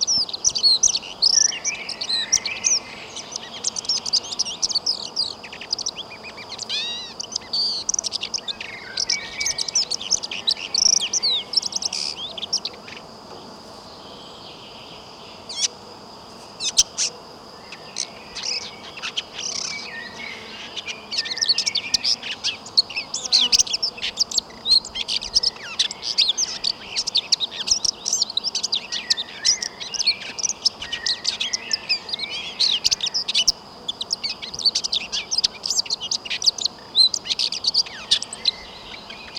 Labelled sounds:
Red-backed Shrike (Lanius collurio)